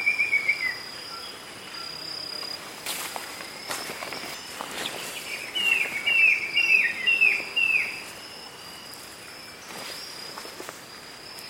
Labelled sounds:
Blue-lored Antbird (Percnostola immaculata)
- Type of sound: song